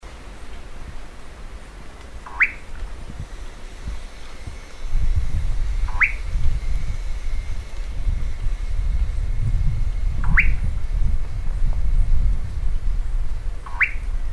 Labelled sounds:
Whiskered Wren (Pheugopedius mystacalis)
- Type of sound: call
- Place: Santa maria_Boyaca, Colombia
- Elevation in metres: 1100
- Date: 2011-03-01 08:00